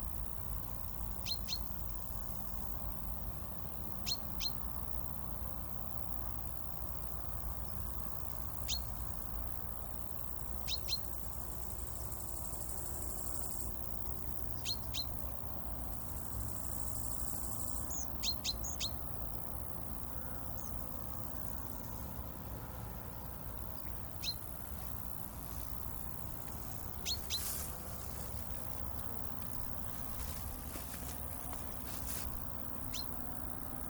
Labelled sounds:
Common Chaffinch (Fringilla coelebs)
- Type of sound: call